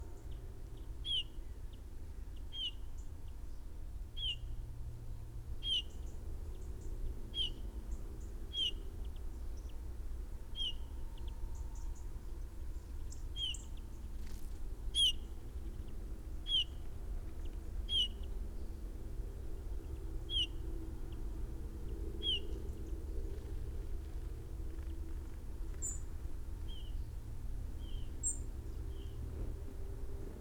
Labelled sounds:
Eurasian Bullfinch (Pyrrhula pyrrhula)
- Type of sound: call
- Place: Ryedale District (near Helperthorpe), North Yorkshire, England, United Kingdom
- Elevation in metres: 80
- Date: 2012-10-14 16:49